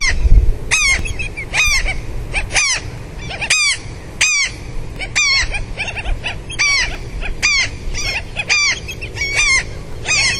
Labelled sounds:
Large-billed Tern (Phaetusa simplex)
- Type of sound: song
- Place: Valizas- Rocha, Uruguay
- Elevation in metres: 0
- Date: 2013-04-21 17:30